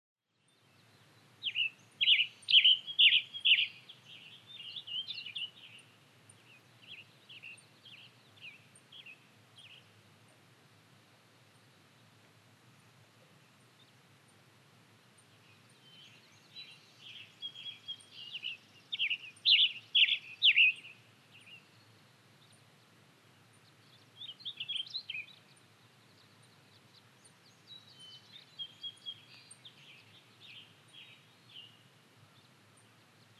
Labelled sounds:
Western Tanager (Piranga ludoviciana)
- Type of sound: song
- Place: FS9712 near Liberty, WA, United States
- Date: 2012-07-21 07:00